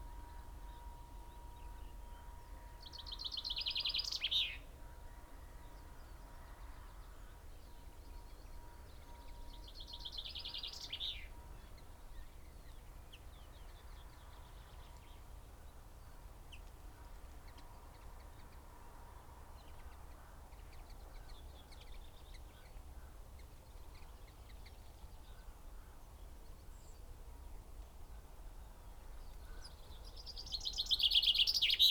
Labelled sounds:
Common Chaffinch (Fringilla coelebs)